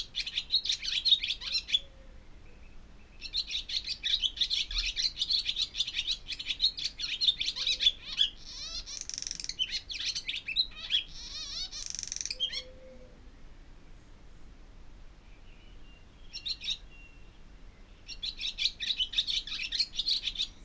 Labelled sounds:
Barn Swallow (Hirundo rustica)
- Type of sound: song